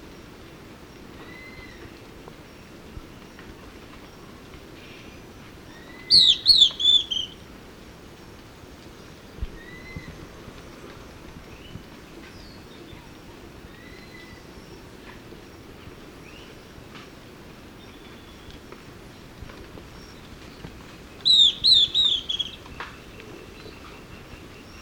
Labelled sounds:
Grey-breasted Flycatcher (Lathrotriccus griseipectus)
- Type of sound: song